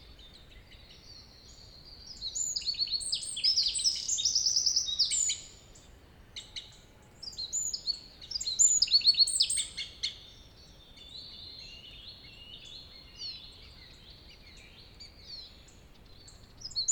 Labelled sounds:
Eurasian Wren (Troglodytes troglodytes)
- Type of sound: song